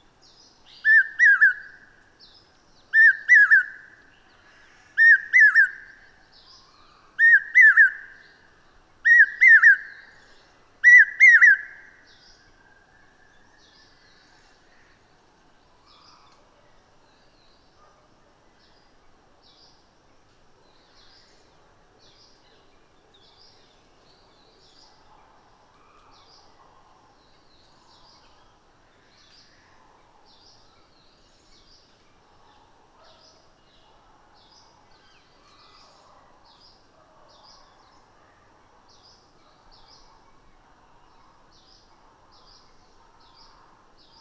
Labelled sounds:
Common Hawk-Cuckoo (Hierococcyx varius)
- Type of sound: song